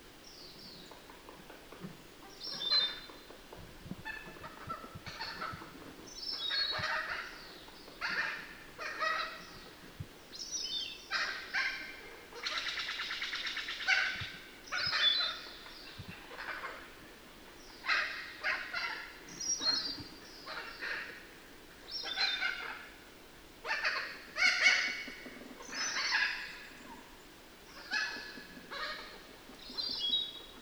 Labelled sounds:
Russet Nightingale-Thrush (Catharus occidentalis)
- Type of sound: song